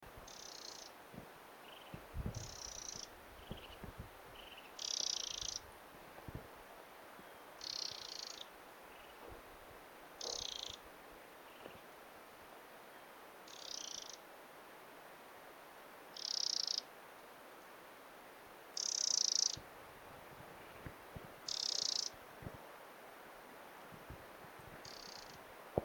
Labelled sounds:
Eurasian Wren (Troglodytes troglodytes)
- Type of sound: call
- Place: Sierra de Béjar (near Candelario), Salamanca, Castilla y León, Spain
- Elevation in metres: 1240
- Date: 2022-02-15 11:00